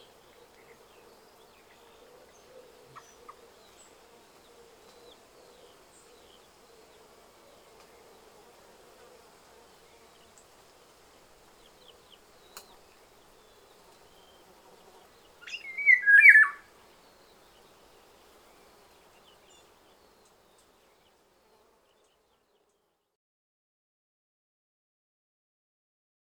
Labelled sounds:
Eurasian Golden Oriole (Oriolus oriolus)